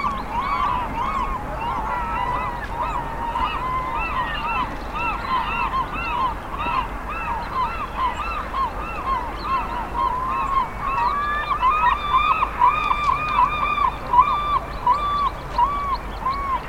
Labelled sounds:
Glaucous-winged Gull (Larus glaucescens)
- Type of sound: call